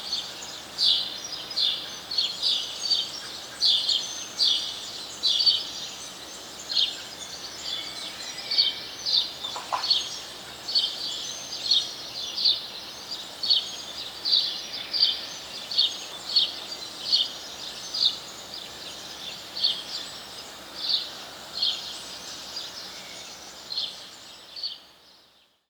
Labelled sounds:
House Sparrow (Passer domesticus)
- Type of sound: call